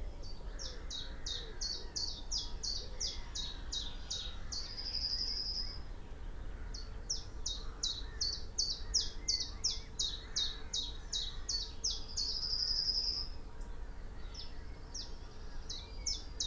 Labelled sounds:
Carrion Crow (Corvus corone)